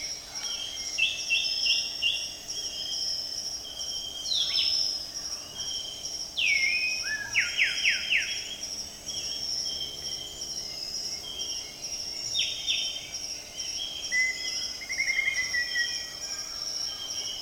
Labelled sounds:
Lawrence's Thrush (Turdus lawrencii)